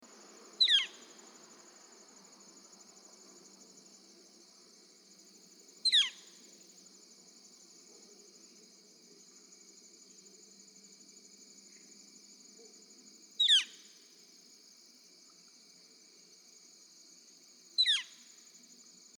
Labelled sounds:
Northern Flicker (Colaptes auratus)
- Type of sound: call
- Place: Lancy Brook Wetlands Brookline / Mason, Hillsborough County, New Hampshire, United States
- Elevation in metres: 110
- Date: 2019-09-12 15:30